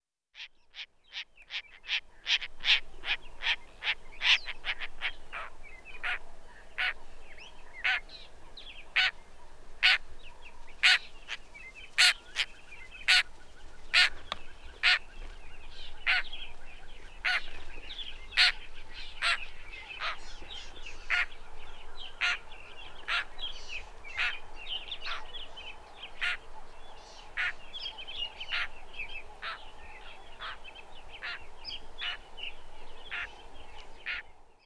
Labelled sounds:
Lilac-breasted Roller (Coracias caudatus)
- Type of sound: flight call
- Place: Marondera, Mashonaland East Province, Zimbabwe
- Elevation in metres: 1500
- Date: 1995-04-16 07:00